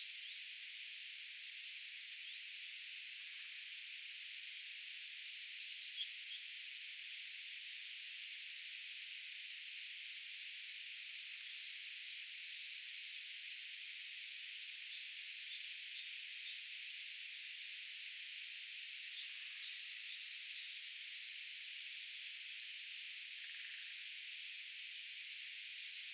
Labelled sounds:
Eurasian Blue Tit (Cyanistes caeruleus)